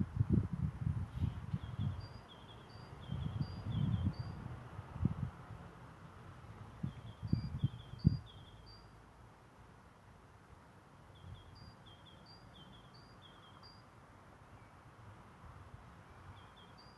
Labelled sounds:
Great Tit (Parus major)
- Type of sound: song